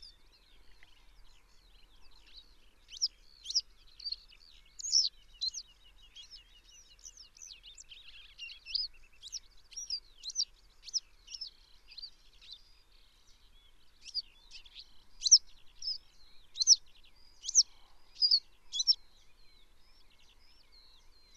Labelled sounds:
Western Yellow Wagtail (Motacilla flava)